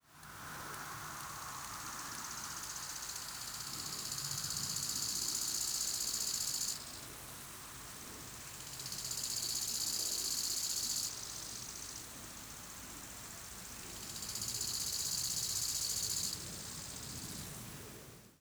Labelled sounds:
Chorthippus biguttulus
- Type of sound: calling song
- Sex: male
- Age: adult
- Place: NSG Enzaue bei Roßwag und Burghalde, Germany
- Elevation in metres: 200
- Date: 2023-08-17 13:23
- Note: Mix of sun and clouds, very humid. Volume +30 dB, HPF 1500 Hz 6 dB